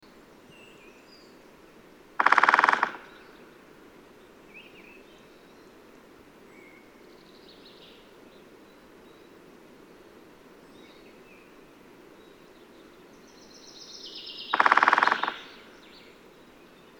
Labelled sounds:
Great Spotted Woodpecker (Dendrocopos major)
- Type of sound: drumming
- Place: Tivedens National Park, Västergötland, Sweden
- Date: 2010-04-03 15:26